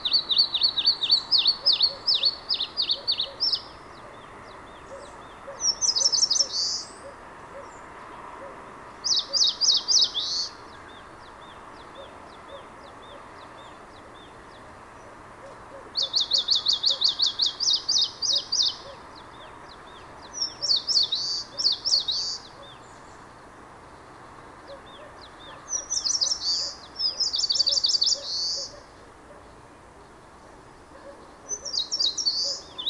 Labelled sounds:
Eastern Crowned Warbler (Phylloscopus coronatus)
- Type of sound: song